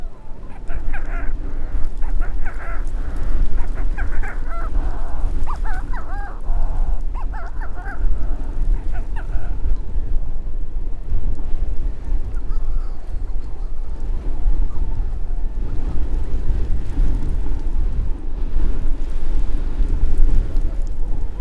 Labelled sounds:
Manx Shearwater (Puffinus puffinus)
- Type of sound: call
- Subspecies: puffinus
- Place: Marloes and St. Brides, Pembrokeshire, Wales, United Kingdom
- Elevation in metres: 30
- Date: 2016-05-20 22:56
- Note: Manx shearwater call ... not filtered ... parabolic ... background noise ... wind and rain